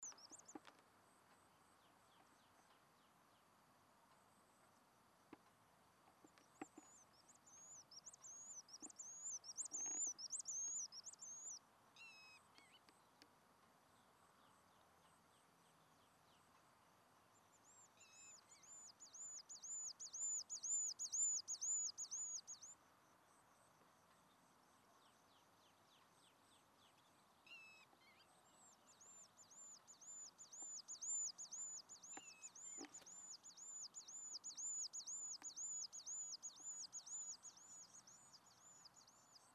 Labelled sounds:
Indochinese Bush Lark (Mirafra erythrocephala)
- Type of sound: song
- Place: Laem Chabang, Amphoe Si Racha, Chang Wat Chon Buri, Thailand
- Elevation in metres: 70
- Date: 2019-07-24 07:00